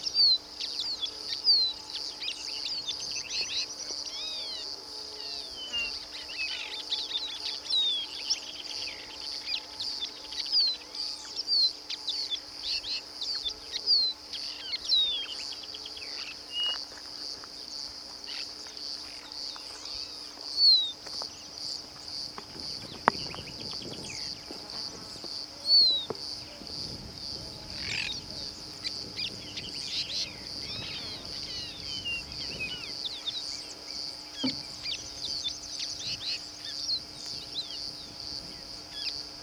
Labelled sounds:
Dark-throated Seedeater (Sporophila ruficollis)
- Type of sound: song